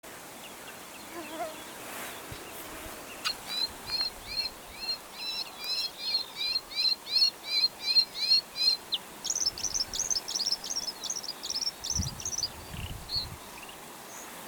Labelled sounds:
Bluethroat (Luscinia svecica)
- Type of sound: song
- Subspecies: pallidogularis
- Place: Dombarovsky District, Orenburgskaya oblast, Russian Federation
- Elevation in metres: 280
- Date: 2014-05-17 17:30